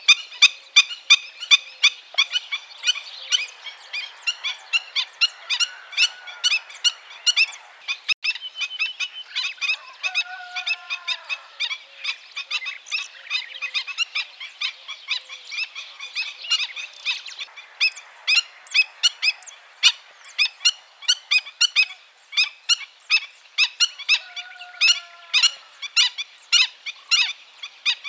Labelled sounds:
Black-winged Stilt (Himantopus himantopus)
- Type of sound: alarm call
- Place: Lansargues, Hérault, Occitanie, France
- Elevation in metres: 0
- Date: 2017-06-11 06:30